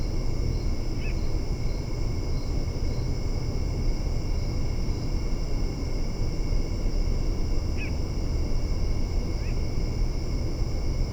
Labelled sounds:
Least Bittern (Ixobrychus exilis)
- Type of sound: nocturnal flight call
- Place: Elkins Park, PA, United States
- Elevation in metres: 60
- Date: 2014-08-07 03:24